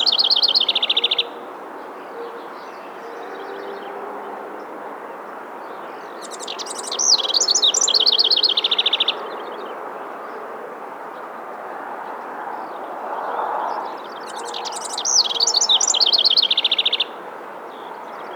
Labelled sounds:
House Wren (Troglodytes aedon)
- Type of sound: song